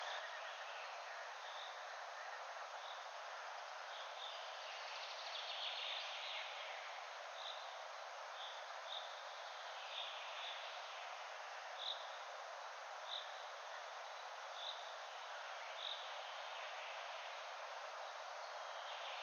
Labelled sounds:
Common Chaffinch (Fringilla coelebs)
- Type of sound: call, song, rain call
- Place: Fischach (near Augsburg), Schwaben, Bayern, Germany
- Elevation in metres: 500
- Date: 2016-06-25 16:30